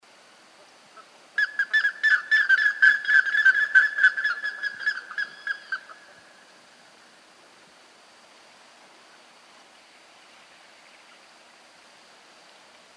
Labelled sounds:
Plumbeous Ibis (Theristicus caerulescens)
- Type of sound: duet
- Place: Rio Pixaim, Poconé, Mato Grosso, Brazil
- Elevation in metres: 110
- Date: 2007-07-11 11:40
- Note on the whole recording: DCB 581-10